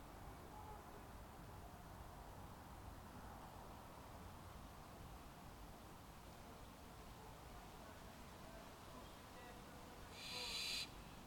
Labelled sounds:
Western Barn Owl (Tyto alba)